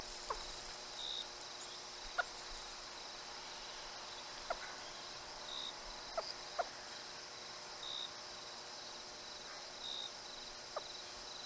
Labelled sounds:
Nacunda Nighthawk (Chordeiles nacunda)
- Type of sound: alarm call
- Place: Doutor Pedrinho, Doutor Pedrinho, Santa Catarina, Brazil
- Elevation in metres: 500
- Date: 2016-03-28 20:02